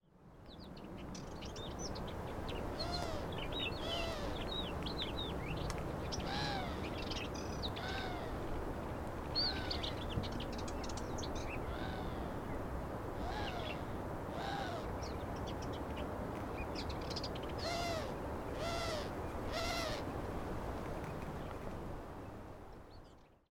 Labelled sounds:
Eurasian Collared Dove (Streptopelia decaocto)
- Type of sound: call, flight call
- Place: Lulu Island, Abu Dhabi, United Arab Emirates
- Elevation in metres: 0
- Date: 2022-01-15 09:30
- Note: Calls from several birds, as taking off from and settling in large overgrown ghaf tree. Also Menetries's Warbler singing quietly in same tree throughout much of the recording